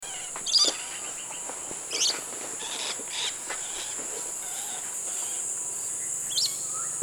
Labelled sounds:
Brown Lory (Chalcopsitta duivenbodei)
- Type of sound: flight call
- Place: Nimbokrang, Papua, Indonesia
- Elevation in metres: 70
- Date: 2014-07-27 16:18